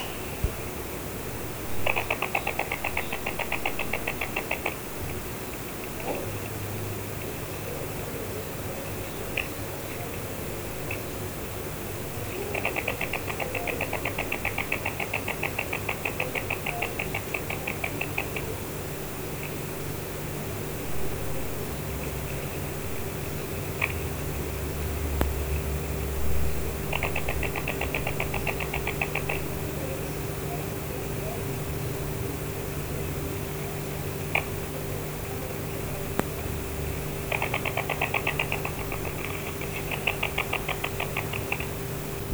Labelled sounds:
Poecilimon martinae
- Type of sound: calling song
- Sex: male
- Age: adult
- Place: Antalya, Cirali Olimpos (ca. 60 km ssw Antalya) (30° 28' E, 36° 24' N), elev. 10 m, coll. K.-G. Heller, location: loc_HEL00018, Turkey
- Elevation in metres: 10
- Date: 2000-06-07
- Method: studio recording
- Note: original filename: POMT0016.wav, original species name: P. m. martinae, keine Weibchenantwort? Männchen mit Bat-Detektor